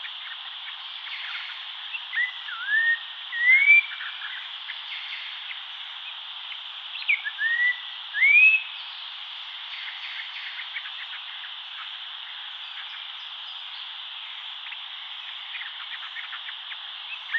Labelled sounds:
Tanzanian Illadopsis (Illadopsis distans)